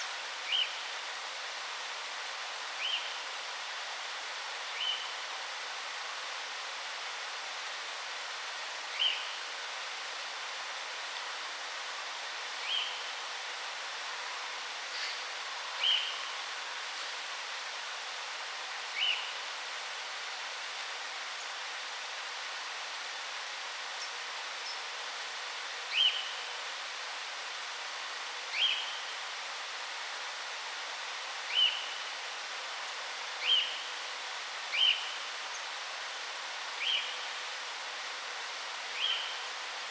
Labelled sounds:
Cockatiel (Nymphicus hollandicus)
- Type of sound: flight call
- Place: Mérignac, Gironde, Aquitaine-Limousin-Poitou-Charentes, France
- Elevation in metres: 40
- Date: 2016-11-29 12:00
- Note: Calling while flying above the woods. Passes several times